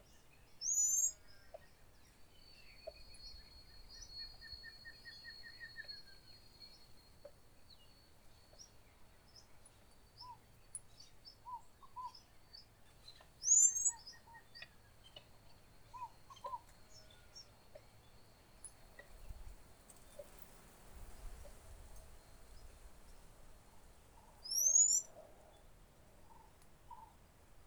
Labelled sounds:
Glaucous Tanager (Thraupis glaucocolpa)
- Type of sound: call, song
- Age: adult
- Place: Taratara, Venezuela
- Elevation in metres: 40
- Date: 2023-03-16 08:00